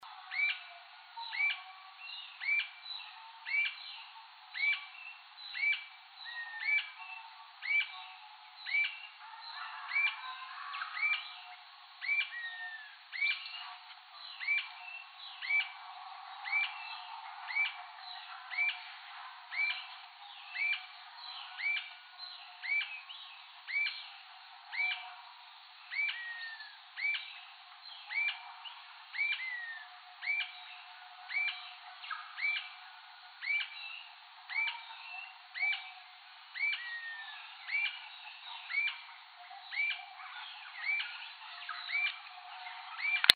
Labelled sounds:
White-chinned Jacamar (Galbula tombacea)
- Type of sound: call
- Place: Granja La Cruzada, Colombia
- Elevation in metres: 200
- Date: 2020-12-10 10:30